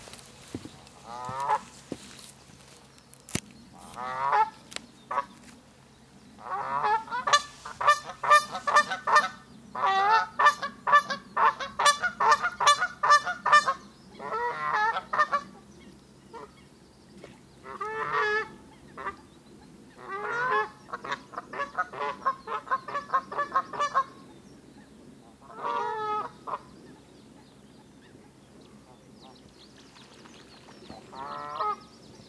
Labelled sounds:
Canada Goose (Branta canadensis)
- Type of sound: call
- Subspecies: canadensis
- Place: Marton Mere, Fylde, Lancashire, England, United Kingdom
- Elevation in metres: 10
- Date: 2016-03-31 09:00
- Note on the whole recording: Recorded using a Sony HDR-CX105 camcorder. Edited using Audacity; high pass filter